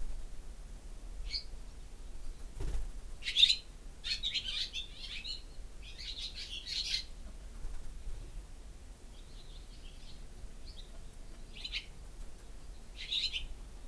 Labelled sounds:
Barn Swallow (Hirundo rustica)
- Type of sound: call